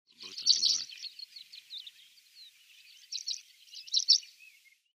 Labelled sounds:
Botha's Lark (Spizocorys fringillaris)
- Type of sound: flight call
- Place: Memel area, Free State, South Africa
- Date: 2014-10-25 07:00
- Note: Presumably this species. There seems to be a bit of confusion about the correct vocalizations for this species, with several recordings (e.g. Macaulay, Gibbon) possibly not correct